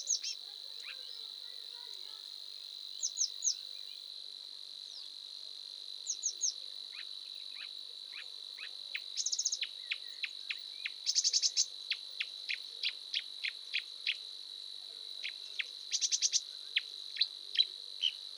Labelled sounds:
Marsh Warbler (Acrocephalus palustris)